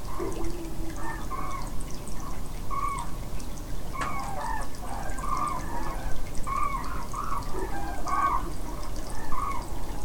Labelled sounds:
Common Crane (Grus grus)